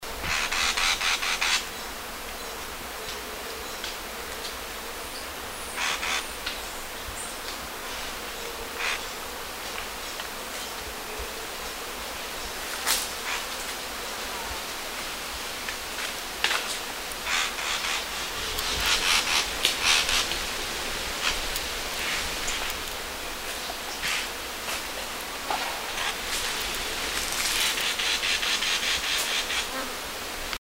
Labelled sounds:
Red-throated Ant Tanager (Habia fuscicauda)
- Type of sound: call
- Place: Biotopo Cerro Cahui, Peten, Guatemala
- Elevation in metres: 320
- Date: 2013-03-11 15:00